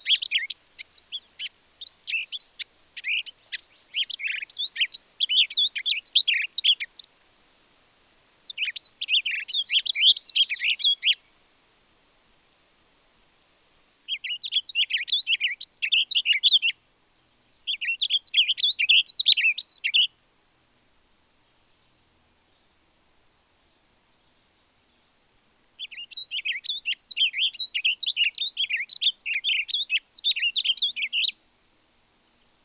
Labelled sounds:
Warbling Vireo (Vireo gilvus)
- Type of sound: song